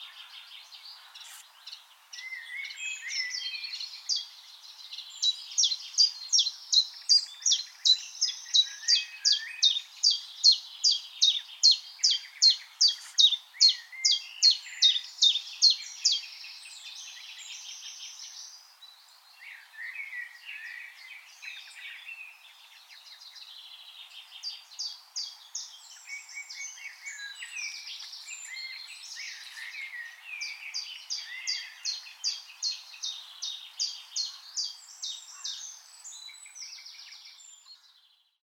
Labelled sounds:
Common Chiffchaff (Phylloscopus collybita)
- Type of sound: song